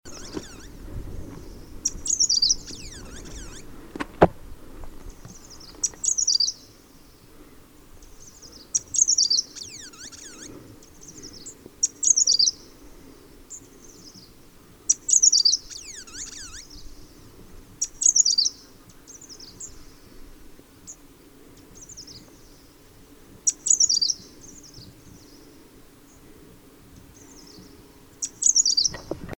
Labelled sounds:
Grey-sided Bush Warbler (Cettia brunnifrons)
- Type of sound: song
- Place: Tungnath, Chamoli, Uttarakhand, India
- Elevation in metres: 3400
- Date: 2013-05-10 10:00